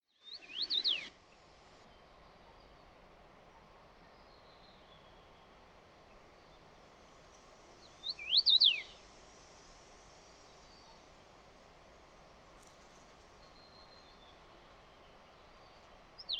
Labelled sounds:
Common Rosefinch (Carpodacus erythrinus)
- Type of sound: song
- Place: Överboda, Brännan, Västerbottens län, Sweden
- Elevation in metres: 110
- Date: 2023-05-24 11:30